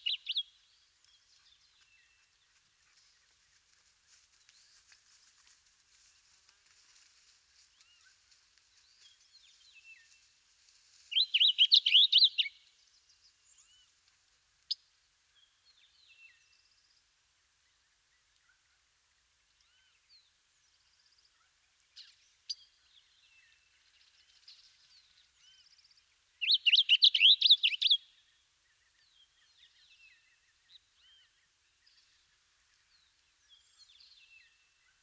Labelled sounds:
Blue Grosbeak (Passerina caerulea)